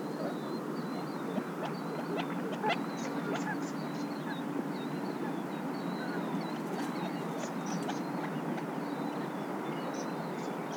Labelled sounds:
Gambel's Quail (Callipepla gambelii)
- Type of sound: call